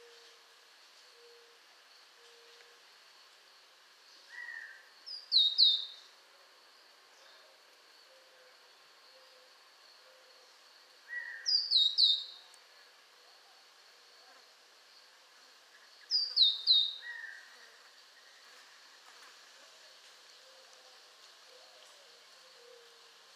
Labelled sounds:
Gambel's Quail (Callipepla gambelii)
- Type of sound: call